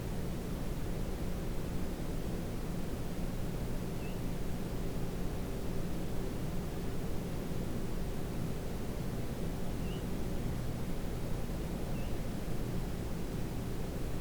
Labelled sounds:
Veery (Catharus fuscescens)
- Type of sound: flight call, nocturnal flight call
- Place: Dover, Kent County, Delaware, United States
- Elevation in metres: 10
- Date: 2016-05-11 00:30